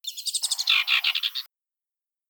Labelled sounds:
House Wren (Troglodytes aedon)
- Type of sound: song
- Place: Prairieville (near Delton), Barry County, Michigan, United States
- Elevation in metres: 300
- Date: 2012-06-23 10:00